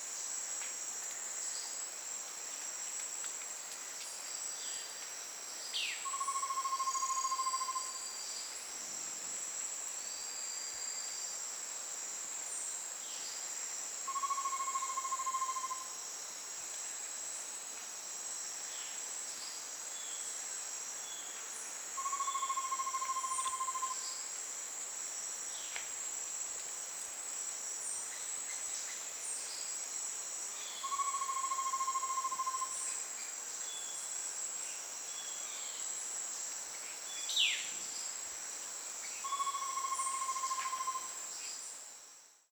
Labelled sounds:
Amazonian Pygmy Owl (Glaucidium hardyi)
- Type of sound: song